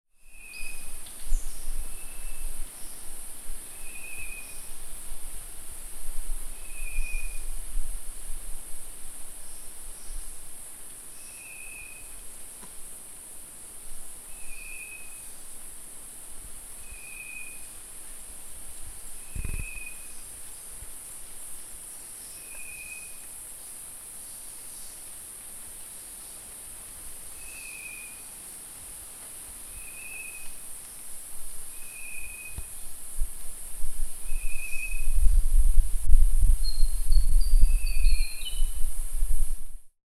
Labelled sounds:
White-capped Monarch (Monarcha richardsii)
- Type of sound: song
- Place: New Georgia Group, Western Province, Solomon Islands
- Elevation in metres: 20
- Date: 2017-11-08 07:00
- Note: Many calling, 3 in a small active flock eventually seen. Reasonably tall secondary forest in an area cut by Levers Pacific in the 1960s; overall diversity + the presence of a few hornbills disturbed by more recent clearcuts on Vella Lavella suggests a decent habitat patch for its size